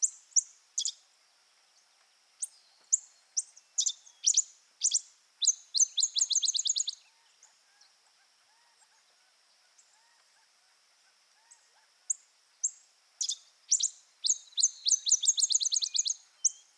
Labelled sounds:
Botteri's Sparrow (Peucaea botterii)
- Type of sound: subsong or chatter song